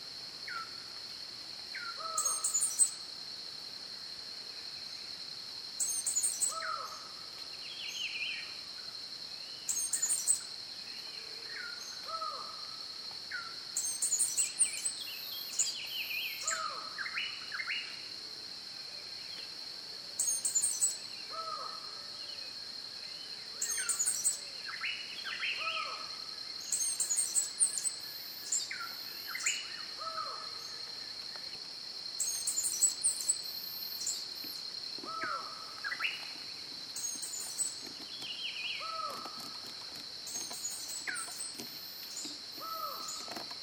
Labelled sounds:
Sooty Grassquit (Asemospiza fuliginosa)
- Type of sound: song